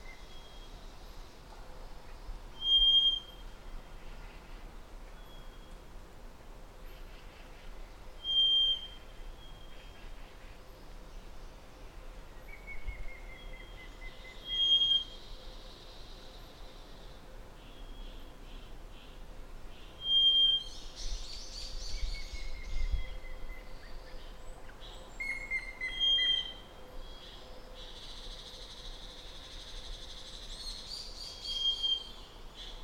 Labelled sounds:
White's Thrush (Zoothera aurea)
- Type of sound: song
- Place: Sunchang, Jeollabuk-do, South Korea
- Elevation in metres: 230
- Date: 2020-05-19 6:56